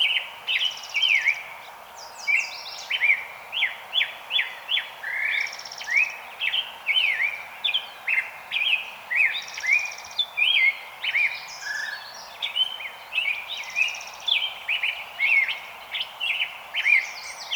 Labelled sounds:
Black-headed Grosbeak (Pheucticus melanocephalus)
- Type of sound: song